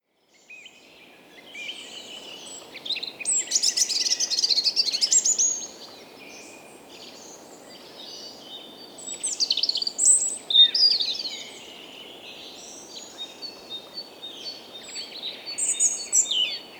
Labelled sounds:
European Robin (Erithacus rubecula)
- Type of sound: song
- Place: Sipoonkorpi, Sipoo, Uusimaa, Finland
- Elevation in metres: 50
- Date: 2020-04-17 07:30